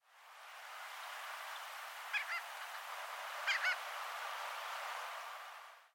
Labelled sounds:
Gull-billed Tern (Gelochelidon nilotica)
- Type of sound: flight call
- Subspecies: affinis
- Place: Nanpu sea wall, Tangshan, Hebei, China
- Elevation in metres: 0
- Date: 2013-04-22 10:00
- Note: 2x flight call